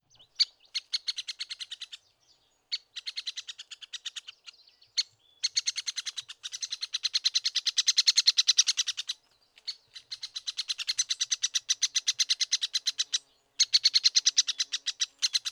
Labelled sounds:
Lesser Spotted Woodpecker (Dryobates minor)
- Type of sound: alarm call, call
- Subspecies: kamtschatkensis
- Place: Kabansky Zakaznik, Buryatiya Republits, Russian Federation
- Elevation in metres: 440
- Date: 2018-06-14 09:30